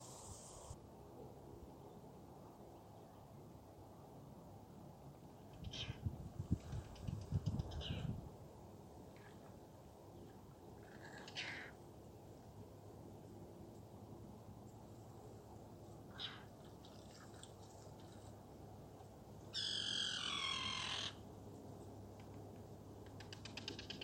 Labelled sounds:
Common Tern (Sterna hirundo)
- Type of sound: alarm call
- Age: adult
- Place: Stockholm, Stockholm Municipality, Stockholm County, Sweden
- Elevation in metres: 20
- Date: 2022-05-16 07:15
- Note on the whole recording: One tern chase away first a Hooded Crow,then Black-headed Gull